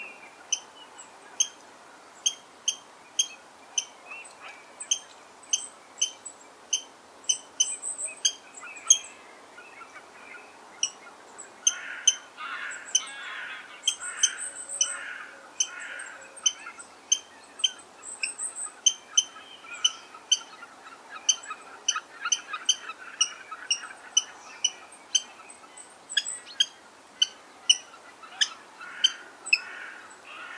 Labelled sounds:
Water Rail (Rallus aquaticus)
- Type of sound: call
- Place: Kalmthout, Antwerpen, Vlaanderen, Belgium
- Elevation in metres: 10
- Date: 2020-11-28 09:00